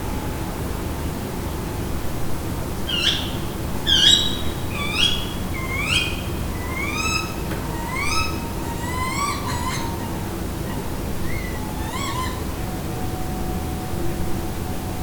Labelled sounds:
Tawny Owl (Strix aluco)
- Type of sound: call
- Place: Amersfoort, Amersfoort, Utrecht, Netherlands
- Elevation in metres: 10
- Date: 2017-08-10 02:30